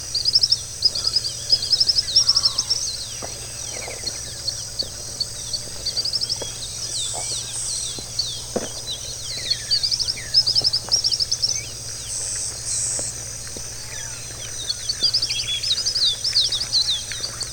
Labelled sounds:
Tropical Kingbird (Tyrannus melancholicus)
- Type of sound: song
- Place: Apure, Hato el Cedral, Venezuela
- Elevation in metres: 80
- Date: 1992-11-01